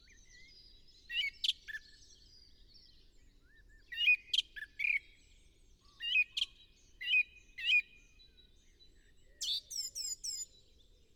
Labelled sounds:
Song Thrush (Turdus philomelos)
- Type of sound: song